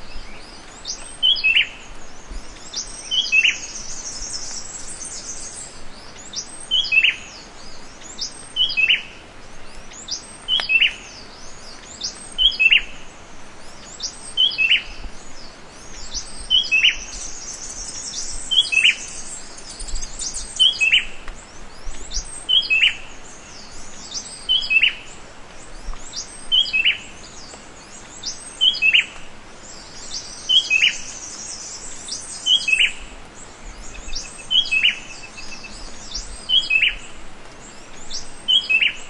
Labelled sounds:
Grey-breasted Wood Wren (Henicorhina leucophrys)
- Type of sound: song